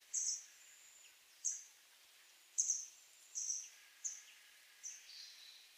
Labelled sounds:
Grey Wagtail (Motacilla cinerea)
- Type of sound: flight call
- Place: Ashton Keynes, Wiltshire, England, United Kingdom
- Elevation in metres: 80
- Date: 2014-11-06 14:00